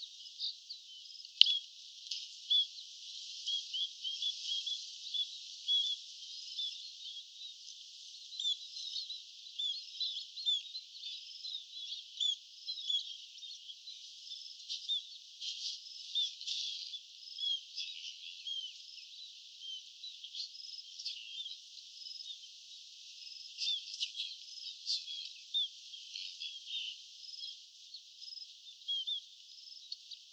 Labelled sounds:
Scaly-breasted Munia (Lonchura punctulata)
- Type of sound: song